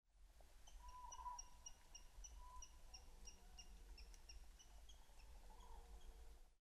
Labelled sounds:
Water Rail (Rallus aquaticus)
- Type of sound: call
- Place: Akcja Siemianowka Bird Ringing Station (near Siemianowka), Podlaskie Voivodeship, Poland
- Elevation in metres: 150
- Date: 2021-09-27 05:00